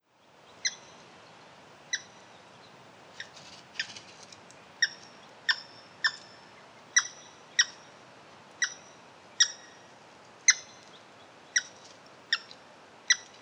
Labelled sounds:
Grey-headed Woodpecker (Picus canus)
- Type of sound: call
- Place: Överrödå, Umeå, Västerbottens län, Sweden
- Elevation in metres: 280
- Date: 2022-01-23 14:00